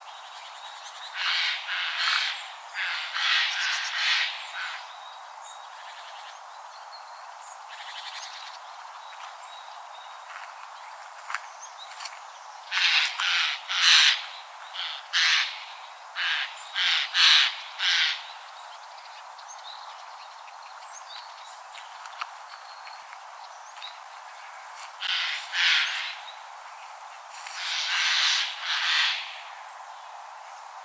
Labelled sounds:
Eurasian Jay (Garrulus glandarius)
- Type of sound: Rätschen, call
- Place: Augsburg, Lech km 47, 0--km 50, 4, Germany
- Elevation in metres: 500
- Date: 2014-01-16 09:30